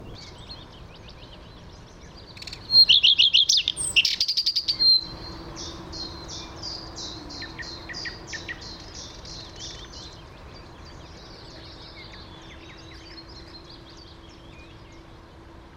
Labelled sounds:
Common Redstart (Phoenicurus phoenicurus)
- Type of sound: song
- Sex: male
- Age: adult
- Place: Naturreservatet Hercules med Rinkaby Holme (near Kristianstad), Kristianstad Municipality, Skåne län, Sweden
- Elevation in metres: 0
- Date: 2021-05-10 11:00
- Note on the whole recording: Male singing just under the bird tower